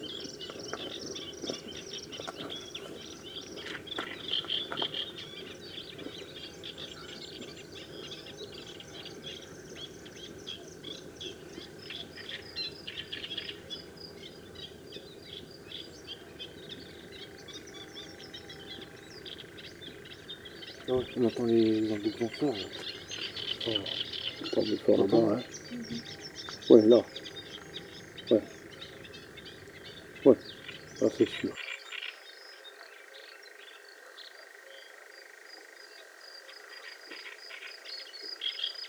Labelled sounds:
European Nightjar (Caprimulgus europaeus)
- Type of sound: song